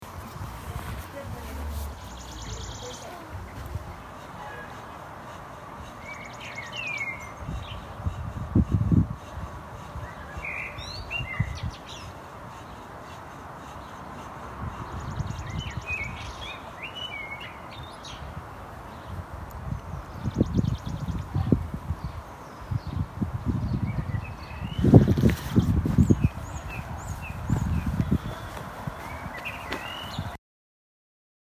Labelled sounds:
Western Bonelli's Warbler (Phylloscopus bonelli)
- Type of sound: song
- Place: Malmö, Malmö Municipality, Skåne län, Sweden
- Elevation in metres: 10
- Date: 2017-05-13 12:00